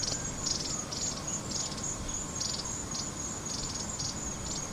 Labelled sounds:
Jameson's Firefinch (Lagonosticta rhodopareia)
- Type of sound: call
- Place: Hwange, Matabeleland North, Zimbabwe
- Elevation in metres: 950
- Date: 2014-11-16 16:30